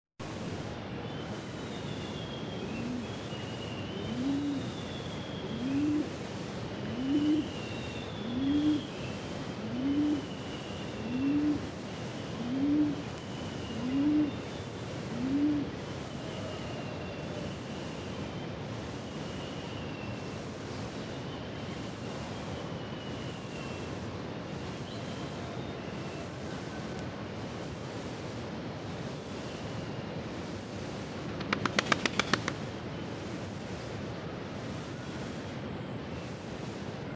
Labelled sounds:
Band-tailed Pigeon (Patagioenas fasciata)
- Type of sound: song
- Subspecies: albilinea
- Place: Carchi: Loma Laurel, Ecuador
- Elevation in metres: 2350
- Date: 1997-08-13 7:10